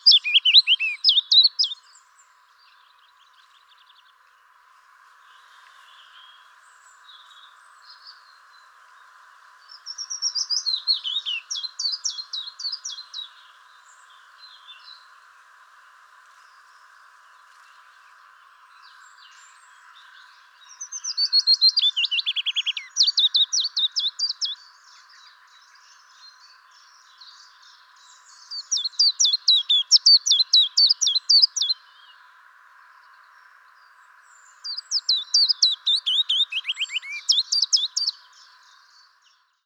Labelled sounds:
Willow Warbler (Phylloscopus trochilus)
- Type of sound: song